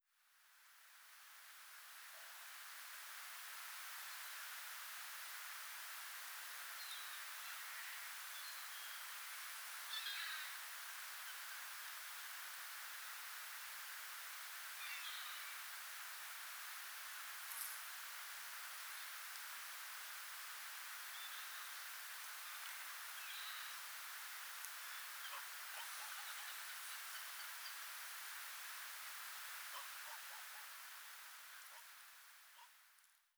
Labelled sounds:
Armenian Gull (Larus armenicus)
- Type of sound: call
- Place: Kumisi Reservoir, Tbilisi, Georgia
- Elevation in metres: 480
- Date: 2021-09-19 17:00